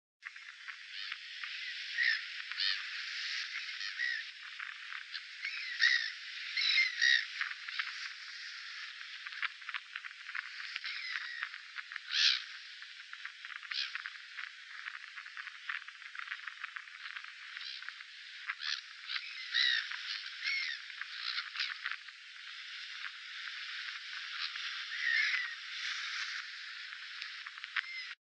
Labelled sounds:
Grey-headed Gull (Chroicocephalus cirrocephalus)
- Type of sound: call
- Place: 07021 Lagoa dos Patos - Pelotas, Rio Grande do Sul, Brazil
- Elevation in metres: 0
- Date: 2006-11-12 16:05
- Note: low quality because of the wind